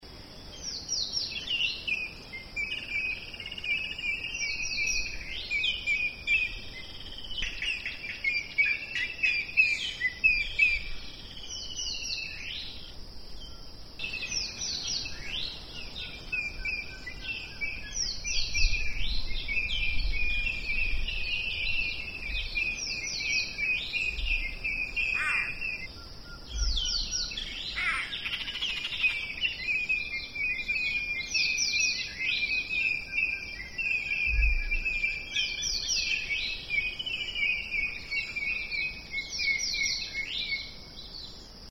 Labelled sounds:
African Grey Hornbill (Lophoceros nasutus)
- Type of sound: call
- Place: Mapungubwe National Park, South Africa
- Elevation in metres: 515
- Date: 2011-01-18 06:30
- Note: Very overcast conditions with lots of wind